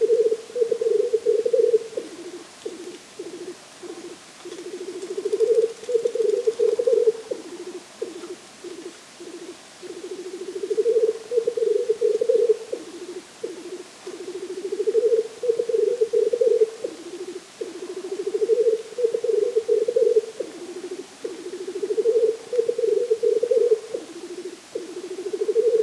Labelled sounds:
Black Grouse (Lyrurus tetrix)
- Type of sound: song